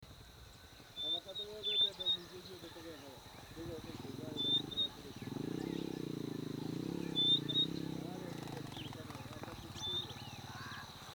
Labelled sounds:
Rufous-naped Lark (Mirafra africana)
- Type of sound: song
- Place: Murungaru area, North Kinangop, Nyandarua County, Kenya
- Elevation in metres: 2400
- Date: 2020-03-12 09:00